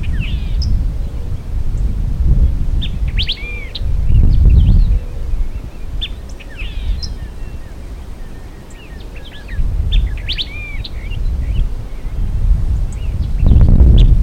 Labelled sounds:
White-eyed Vireo (Vireo griseus)
- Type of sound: song